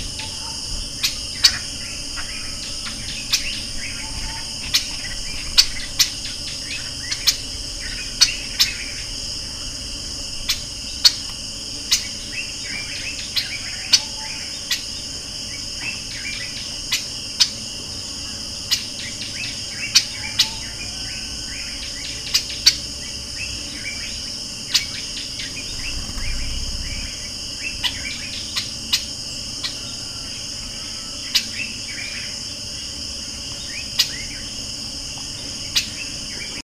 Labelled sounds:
Holub's Golden Weaver (Ploceus xanthops)
- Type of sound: call